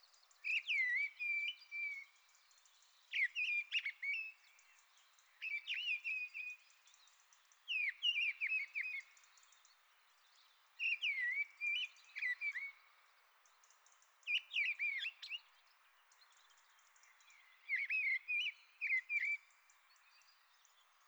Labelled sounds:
Mistle Thrush (Turdus viscivorus)
- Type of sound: song